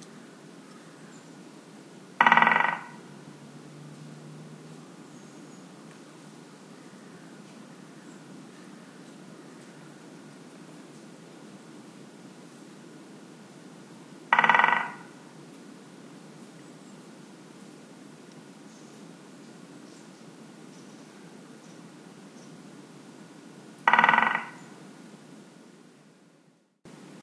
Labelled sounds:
Great Spotted Woodpecker (Dendrocopos major)
- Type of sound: drumming